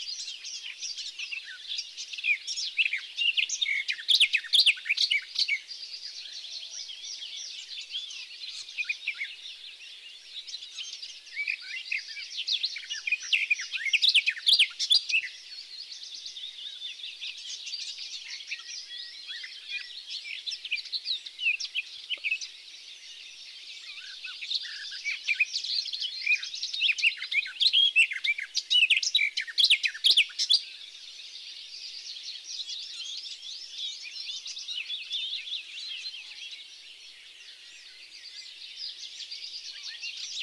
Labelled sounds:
Garden Warbler (Sylvia borin)
- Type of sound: song